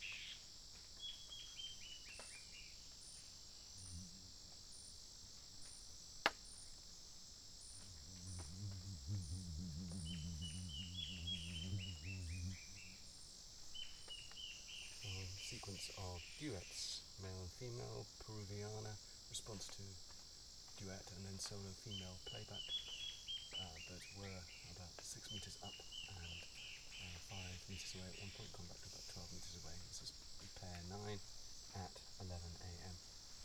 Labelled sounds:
Peruvian Warbling Antbird (Hypocnemis peruviana)
- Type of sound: song